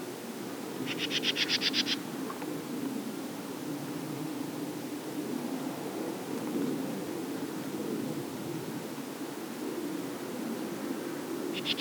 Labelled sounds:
House Wren (Troglodytes aedon)
- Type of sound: call